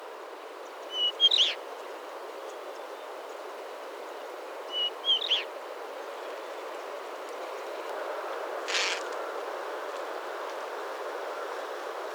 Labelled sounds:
Chestnut-bellied Rock Thrush (Monticola rufiventris)
- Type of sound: call, song
- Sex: male
- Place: Baihualing, Gaoligong Shan, Yunnan, China
- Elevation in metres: 1700
- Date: 2014-03-08 07:00
- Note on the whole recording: Disturbed evergreen broadleaf forest. Normalised, 24dB HP 500Hz